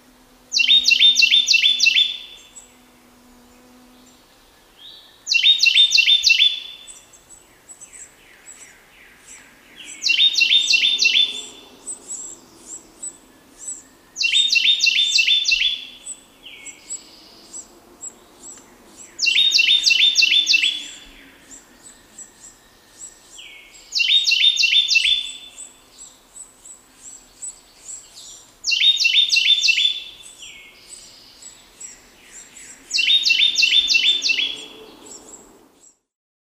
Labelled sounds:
Carolina Wren (Thryothorus ludovicianus)
- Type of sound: song